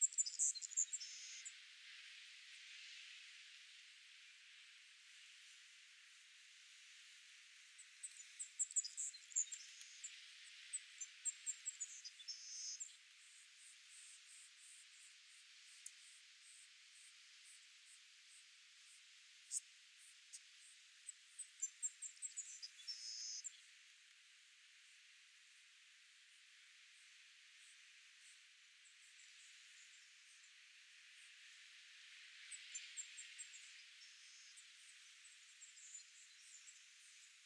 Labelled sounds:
Savannah Sparrow (Passerculus sandwichensis)